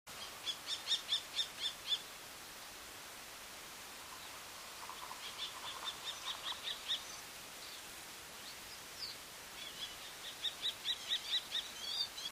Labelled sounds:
Common Kestrel (Falco tinnunculus)
- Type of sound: flight call
- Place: brazo del este, sevilla, andalucía, Spain
- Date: 2015-11-13